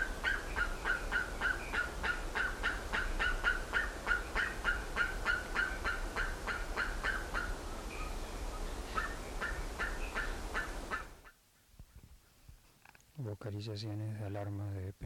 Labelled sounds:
Andean Guan (Penelope montagnii)